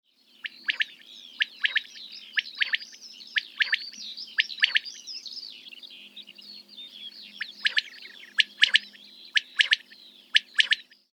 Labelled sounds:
Common Quail (Coturnix coturnix)
- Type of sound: song
- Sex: male
- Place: Salives, Côte-d'Or, Burgandy, France
- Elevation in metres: 420
- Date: 2012-06-17 07:30